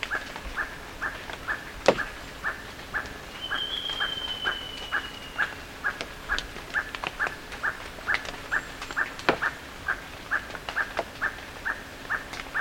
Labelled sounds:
White-throated Toucanet (Aulacorhynchus albivitta)
- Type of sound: song